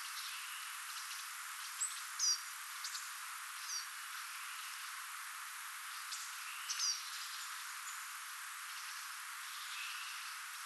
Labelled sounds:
Coal Tit (Periparus ater)
- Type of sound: call